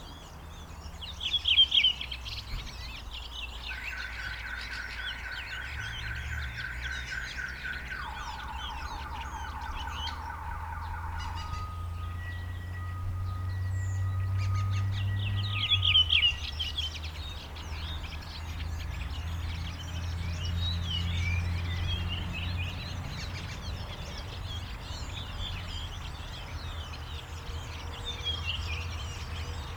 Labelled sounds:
Redwing (Turdus iliacus)
- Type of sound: song